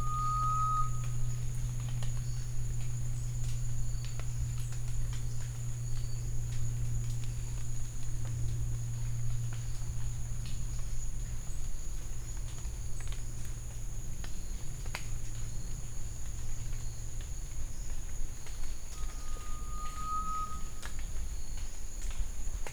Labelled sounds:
Garnet Pitta (Erythropitta granatina)
- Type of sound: call